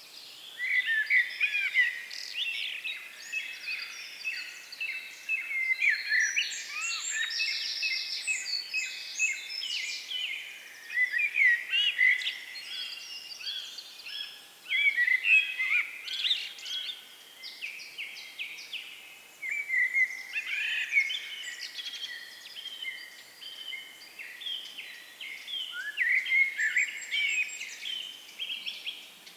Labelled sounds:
Common Blackbird (Turdus merula)
- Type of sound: song